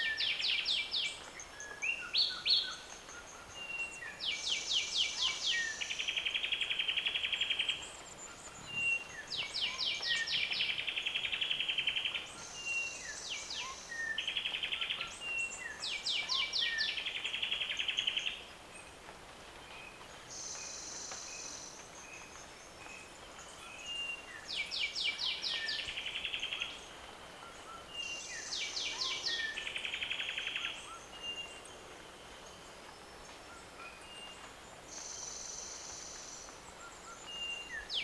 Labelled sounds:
Sepia-brown Wren (Cinnycerthia olivascens)
- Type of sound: song